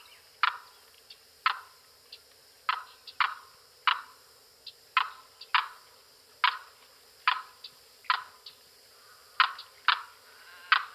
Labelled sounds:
Limpkin (Aramus guarauna)
- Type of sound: call